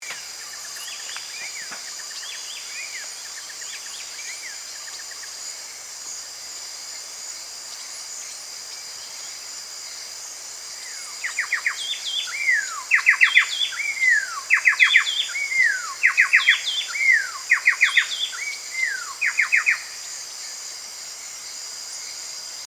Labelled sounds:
Moustached Wren (Pheugopedius genibarbis)
- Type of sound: song
- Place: Cristalino Jungle Lodge, Alta Floresta, Mato Grosso, Brazil
- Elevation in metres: 260
- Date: 2018-09-29 17:00
- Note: About 40ft away in shrubby tangle near edge of river. Countersinging with another individual across the river who sings first. Closer bird in recording is the same individual as XC438437